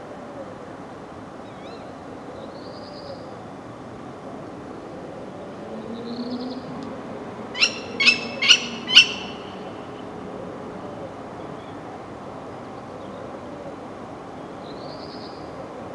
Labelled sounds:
Tawny Owl (Strix aluco)
- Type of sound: call